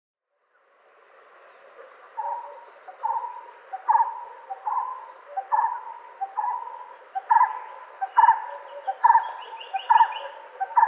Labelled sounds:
Brown-headed Barbet (Psilopogon zeylanicus)
- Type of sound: song
- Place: Chinnar Wildlife Sanctuary--Chinnar, Tiruppur County, Tamil Nadu, India
- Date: 2017-04-16 9:30